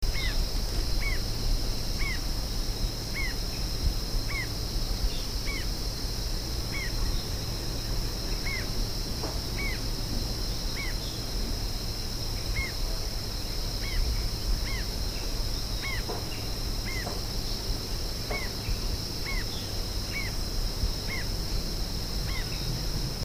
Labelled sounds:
Plain Antvireo (Dysithamnus mentalis)
- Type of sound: call
- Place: Salseiro, Vidal Ramos, Santa Catarina, Brazil
- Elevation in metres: 400
- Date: 2010-01-15